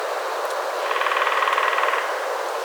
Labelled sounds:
Lesser Spotted Woodpecker (Dryobates minor)
- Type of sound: call
- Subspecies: kamtschatkensis
- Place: Tankhoy, ca 4 km east along road, wood walk_02, Kabansky District, Buryatiya Republits, Russia, Russian Federation
- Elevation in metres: 473
- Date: 2018-05-31 15:10